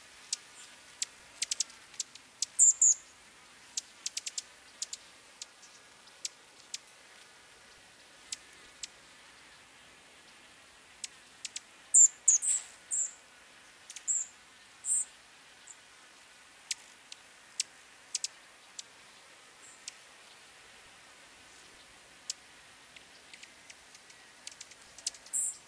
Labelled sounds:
Allen's Hummingbird (Selasphorus sasin)